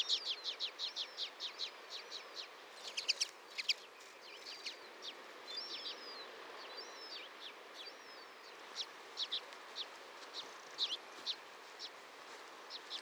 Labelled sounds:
Common Linnet (Linaria cannabina)